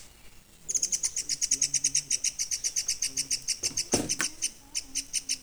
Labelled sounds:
Rufous Sibia (Heterophasia capistrata)
- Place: Machhapuchchhre (near Dhampus), Kaski, Gandaki Province, Nepal
- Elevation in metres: 1700
- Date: 2023-11-29 13:00